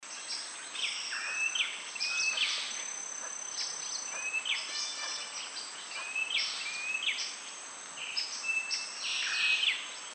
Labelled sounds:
Ashy Tailorbird (Orthotomus ruficeps)
- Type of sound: song
- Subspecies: concinnus
- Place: North Siberut, Kepulauan Mentawai, West Sumatra, Indonesia
- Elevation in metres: 50
- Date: 2019-08-23 10:21